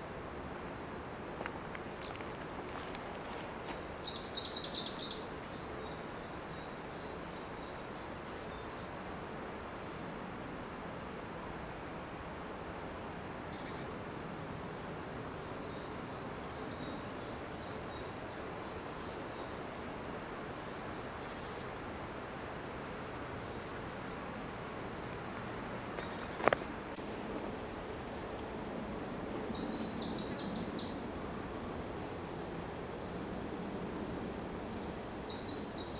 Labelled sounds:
Greenish Warbler (Phylloscopus trochiloides)
- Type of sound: song